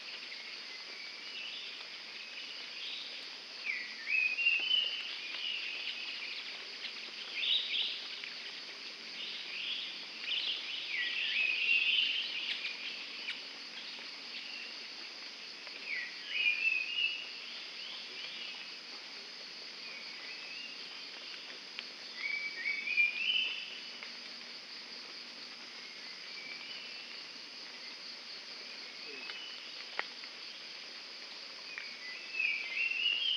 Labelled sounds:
Sulawesi Babbler (Pellorneum celebense)
- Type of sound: song